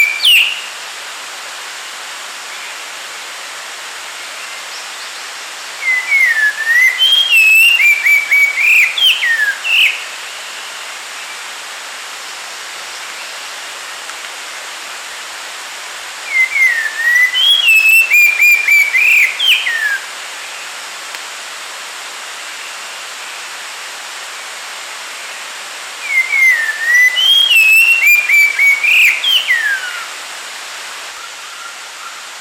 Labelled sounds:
Spot-winged Thrush (Geokichla spiloptera)
- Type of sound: song